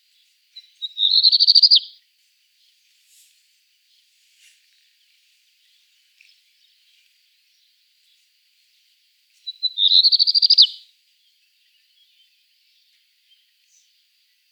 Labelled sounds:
Black Redstart (Phoenicurus ochruros)
- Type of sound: song
- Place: Gerfalco, Grosseto, Tuscany, Italy
- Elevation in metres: 750
- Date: 2013-06-02 17:30